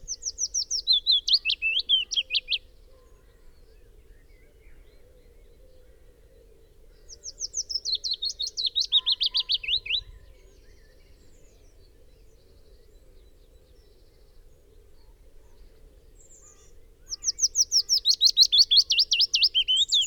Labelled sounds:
Willow Warbler (Phylloscopus trochilus)
- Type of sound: song